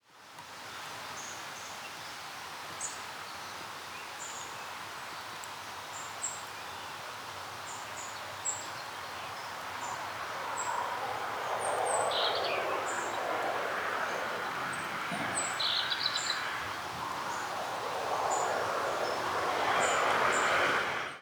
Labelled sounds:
European Robin (Erithacus rubecula)
- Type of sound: call, song
- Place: Ribeira da Assêca - Ponte São Domingos, Tavira, Faro, Portugal
- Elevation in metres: 10
- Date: 2021-10-09 11:18